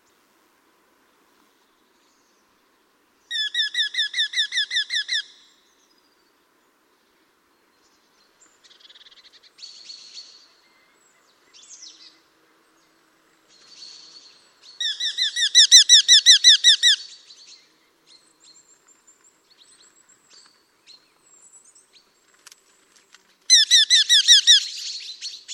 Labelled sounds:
Eurasian Hobby (Falco subbuteo)
- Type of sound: allarmcall